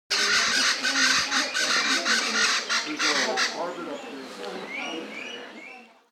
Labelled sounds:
White-rumped Babbler (Turdoides leucopygia)
- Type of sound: call
- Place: Hara Langano Lodge, Oromia, Ethiopia
- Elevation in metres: 1600
- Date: 2018-12-07 13:13